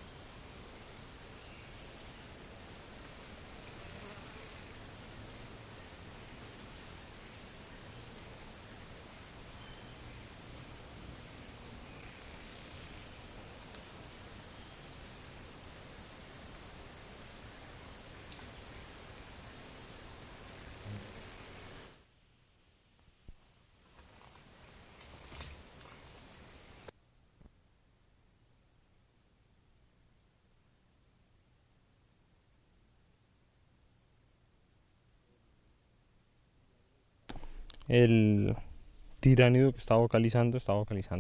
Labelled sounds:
Golden-crowned Spadebill (Platyrinchus coronatus)